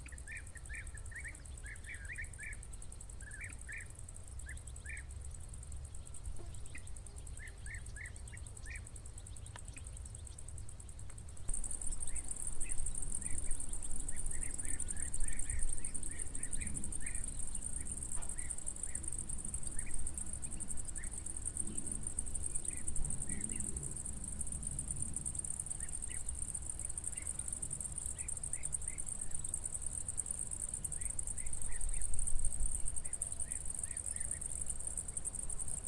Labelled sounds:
European Bee-eater (Merops apiaster)
- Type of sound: call